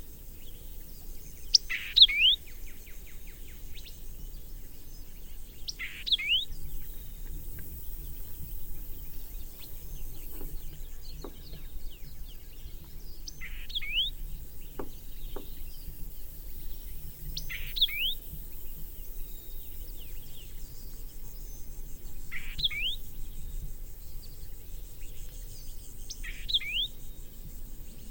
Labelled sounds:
White-eyed Vireo (Vireo griseus)
- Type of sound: song